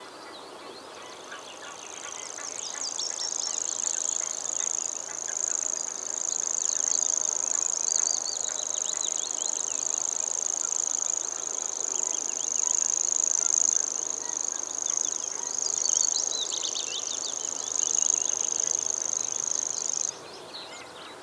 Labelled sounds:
Common Grasshopper Warbler (Locustella naevia)
- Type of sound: song
- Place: Arrondissement Antwerpen (near Kalmthout), Antwerp, Flanders, Belgium
- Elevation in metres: 20
- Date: 2022-04-16 10:00